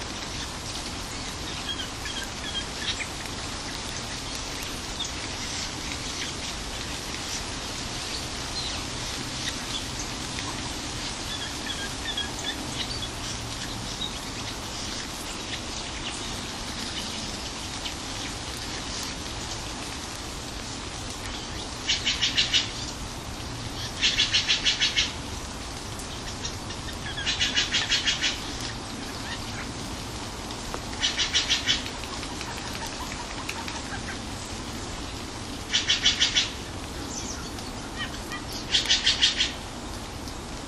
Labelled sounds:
Steller's Jay (Cyanocitta stelleri)
- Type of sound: call, song
- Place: Cedar Hill Golf Course, Victoria, British Columbia, Canada
- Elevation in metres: 60
- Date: 2011-02-27 14:30
- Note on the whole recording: Jumbled quiet song from a bird perched inside dense English holly bushes. A small group of Steller's Jays were in this area and a second bird is calling mid-way through the track. Some rather Blue Jay-like musical notes mixed in at times, such as at 0:43 and 0:05. Some good bits of a low series of notes at 1:50 and 1:57. Possible Chestnut-backed Chickadee imitation at 0:17. Possible Northern Flicker imitation at 0:01